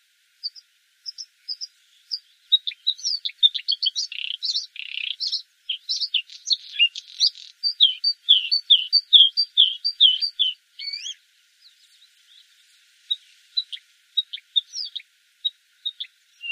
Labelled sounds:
Bluethroat (Luscinia svecica)
- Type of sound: song